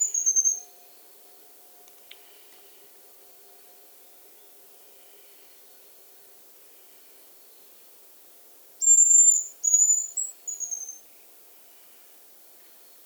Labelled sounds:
Hazel Grouse (Tetrastes bonasia)
- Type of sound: song